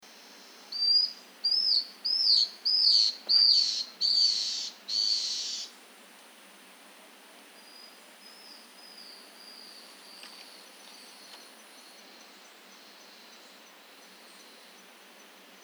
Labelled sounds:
Scaled Antbird (Drymophila squamata)
- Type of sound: call, song
- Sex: female, male
- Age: adult, uncertain
- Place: Reserva Ecológica dos Petroleiros, Tinguá, Nova Iguaçu, RJ, Brazil
- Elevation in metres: 180
- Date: 2017-04-01 10:30
- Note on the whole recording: A couple. Most of the vocalization was emitted by the male, the female only appeared at the end of the recording, emitting calls together with the male